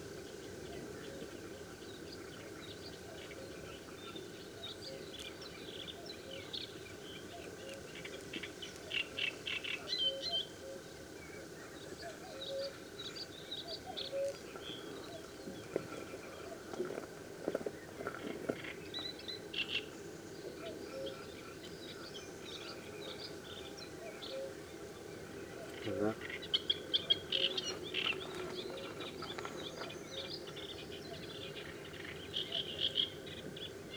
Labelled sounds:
European Nightjar (Caprimulgus europaeus)
- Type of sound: song